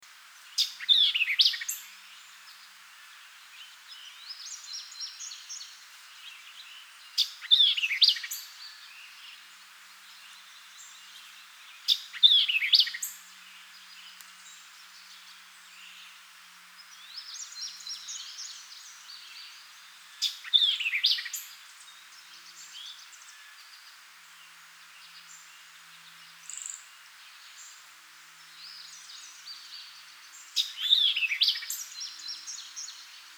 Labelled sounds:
White-eyed Vireo (Vireo griseus)
- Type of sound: song
- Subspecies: griseus
- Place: Bee Tree Preserve, Baltimore County, Maryland, United States
- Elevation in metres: 200
- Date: 2016-06-01 08:24